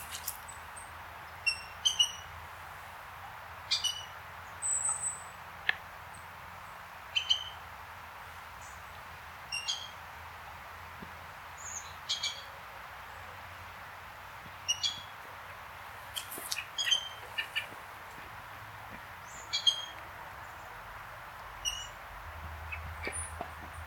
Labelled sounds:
Virginia Rail (Rallus limicola)
- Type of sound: call